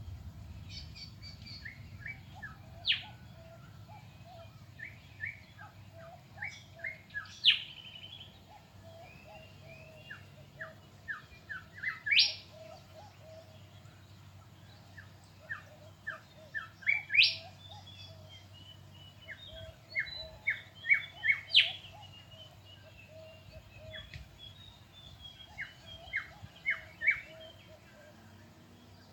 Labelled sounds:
Mangrove Golden Whistler (Pachycephala melanura)
- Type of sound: dawn song